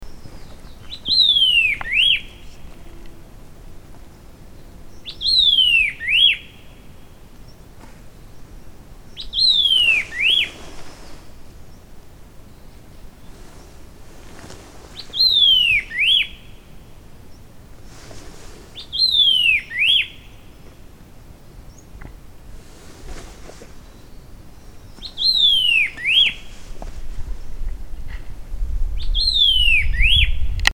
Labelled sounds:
Scaly Laughingthrush (Trochalopteron subunicolor)
- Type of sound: song
- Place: Eaglenest Wildlife Sanctuary, Arunachal Pradesh, India
- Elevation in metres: 2700
- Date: 2012-04-22 10:55
- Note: Song following playback. Possibly two birds calling. Same bird(s) as on XC100892 XC100893